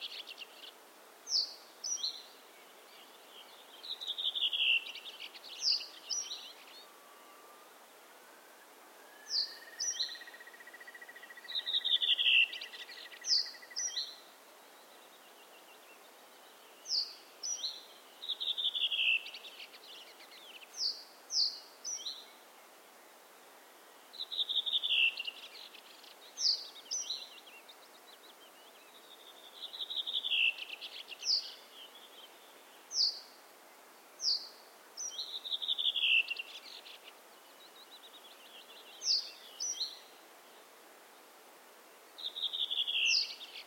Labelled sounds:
Redwing (Turdus iliacus)
- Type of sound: song